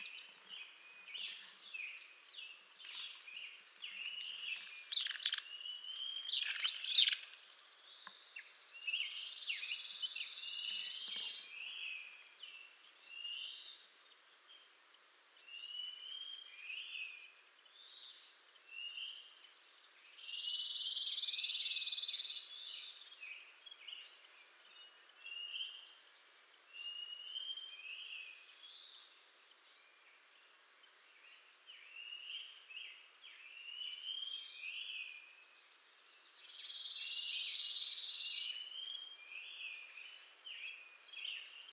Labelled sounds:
Chipping Sparrow (Spizella passerina)
- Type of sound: song